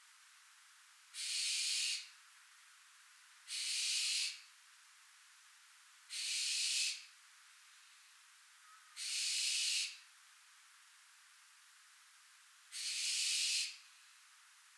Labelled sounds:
Western Barn Owl (Tyto alba)